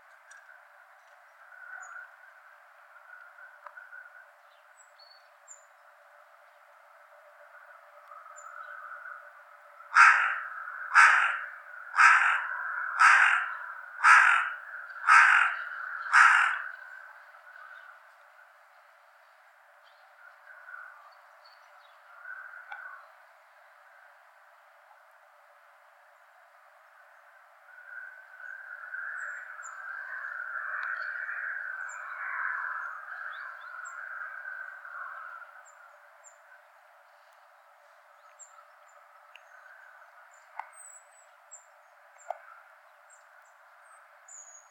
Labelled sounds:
Carrion Crow (Corvus corone)
- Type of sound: call